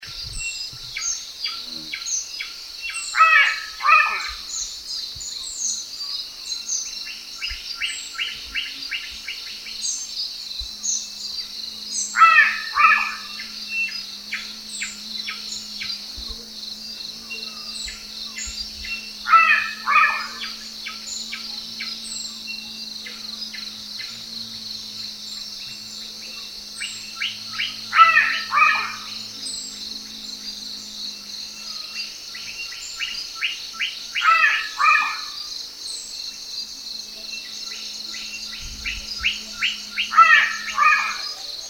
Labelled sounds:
Flores Crow (Corvus florensis)
- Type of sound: call
- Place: Kisol, Flores, Indonesia
- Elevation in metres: 160
- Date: 2015-06-24 09:00